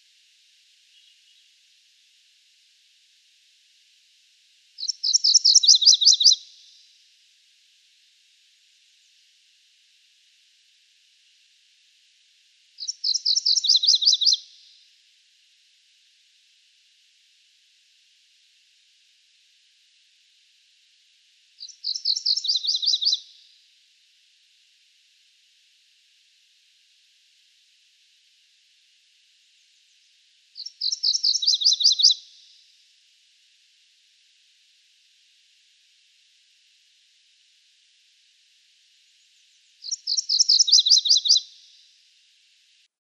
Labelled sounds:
MacGillivray's Warbler (Geothlypis tolmiei)
- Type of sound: song